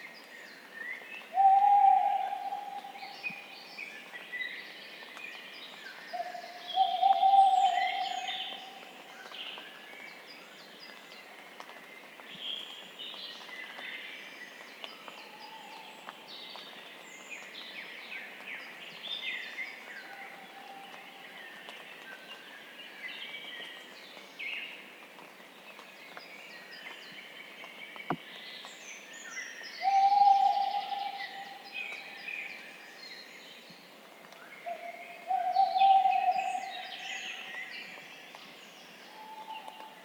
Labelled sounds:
Tawny Owl (Strix aluco)
- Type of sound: song